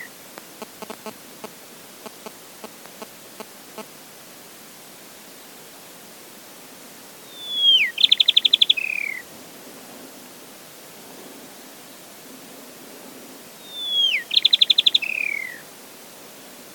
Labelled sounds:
African Rock Pipit (Anthus crenatus)
- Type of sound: song